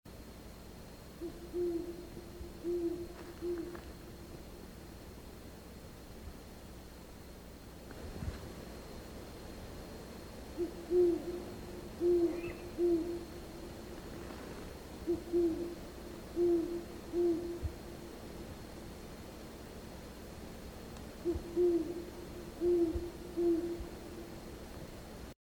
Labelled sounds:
Great Horned Owl (Bubo virginianus)
- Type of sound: call, song
- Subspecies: pacificus
- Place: La Corona Arriba, Sierra San Pedro Martir, Baja California, Mexico
- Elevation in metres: 2400
- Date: 2001-06-15